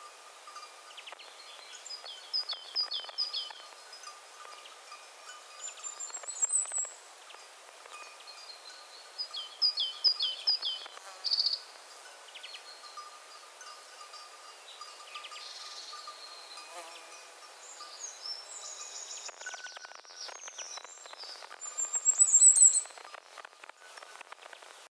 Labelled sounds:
Cirl Bunting (Emberiza cirlus)
- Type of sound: song